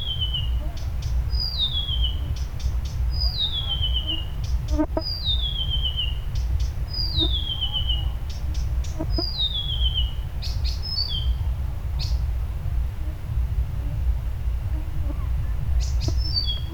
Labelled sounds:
Blyth's Reed Warbler (Acrocephalus dumetorum)
- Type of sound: song